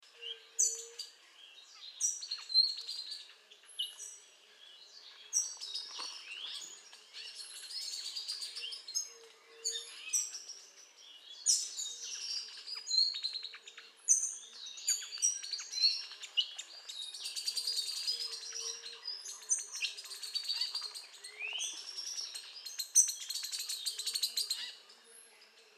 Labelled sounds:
Cinnamon-bellied Saltator (Saltator grandis)
- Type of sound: call, duet, song
- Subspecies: vigorsii
- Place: Tecuitata (pueblo), Nayarit, Mexico
- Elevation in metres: 400
- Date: 2019-04-27 07:16
- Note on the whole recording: two birds present, chatter song by one, along with calls, later the other whistling, eventually a duet, but less of a duet than often